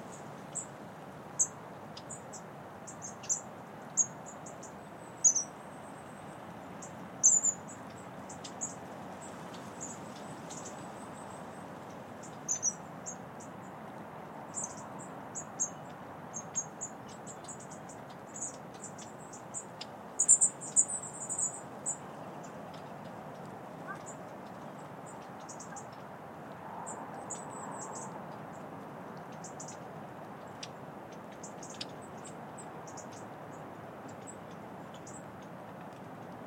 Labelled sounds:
Long-tailed Tit (Aegithalos caudatus)
- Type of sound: call